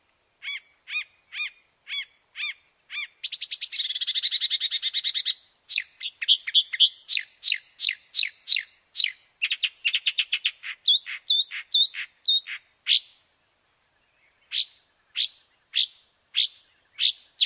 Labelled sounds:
Marsh Warbler (Acrocephalus palustris)